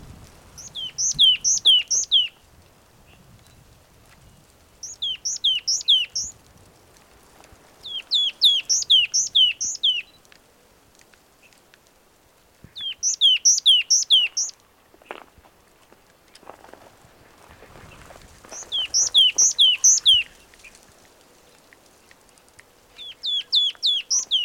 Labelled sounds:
White-naped Tit (Machlolophus nuchalis)
- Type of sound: song
- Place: Balachod Nani, Kutch, Gujarat, India
- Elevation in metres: 130
- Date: 2012-02-20 17:15
- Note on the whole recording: One bird in treetops. Phot Mahadew Forest